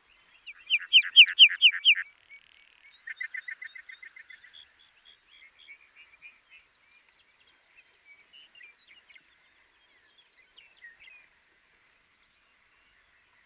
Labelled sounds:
Lark Bunting (Calamospiza melanocorys)
- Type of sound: song